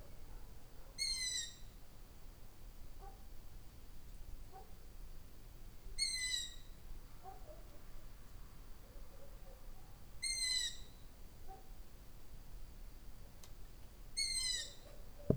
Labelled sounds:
Long-eared Owl (Asio otus)